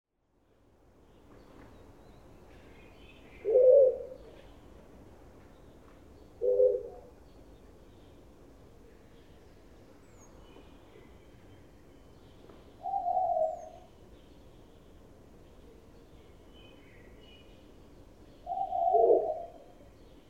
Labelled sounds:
Spotted Dove (Spilopelia chinensis)
- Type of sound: call, song
- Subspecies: chinensis
- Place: Tianlin Community, Shanghai, China
- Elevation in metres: 10
- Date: 2022-05-10 06:30
- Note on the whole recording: Tascam DR-44WL unusual single note call